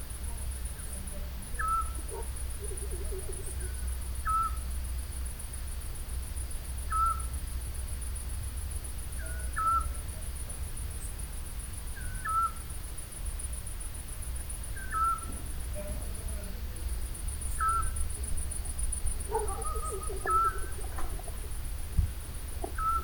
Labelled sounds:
Eurasian Scops Owl (Otus scops)
- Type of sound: song